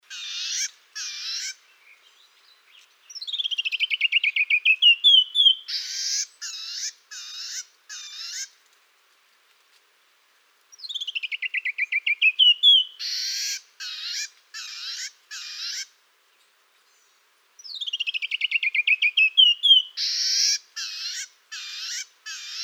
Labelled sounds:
Canyon Wren (Catherpes mexicanus)
- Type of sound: call, song
- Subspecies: meliphonus
- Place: Arroyo La Aduana, Álamos, Sonora, Mexico
- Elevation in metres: 600
- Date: 2016-03-25 11:04
- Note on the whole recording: calls and regular and variant song; interval shortened at 2:19, after which interesting phrases